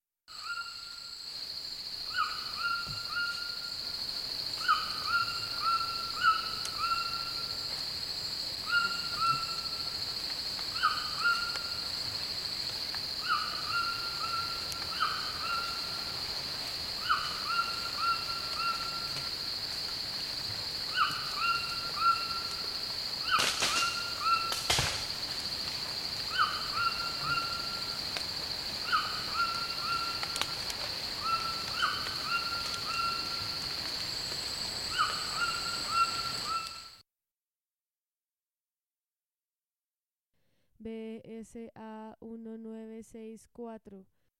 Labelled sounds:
White-throated Toucan (Ramphastos tucanus)
- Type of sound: song
- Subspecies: cuvieri
- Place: PNN Chiribiquete, Solano, Caquetá, Colombia
- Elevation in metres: 350
- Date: 2000-01-04